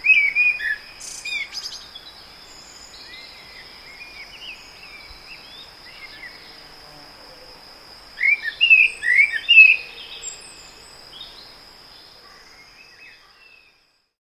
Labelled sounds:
Common Blackbird (Turdus merula)
- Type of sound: song